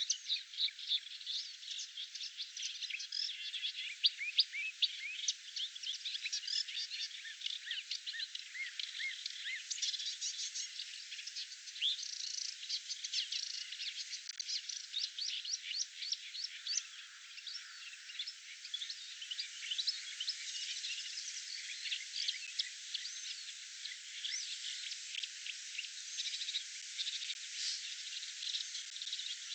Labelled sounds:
Marsh Warbler (Acrocephalus palustris)
- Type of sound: song